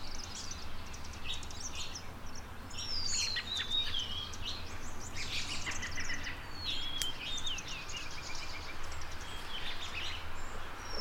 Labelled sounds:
Golden-crowned Sparrow (Zonotrichia atricapilla)
- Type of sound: Recorded on a Marantz PMD661 recorder using a Sennheiser ME66 microphone. playback-used:no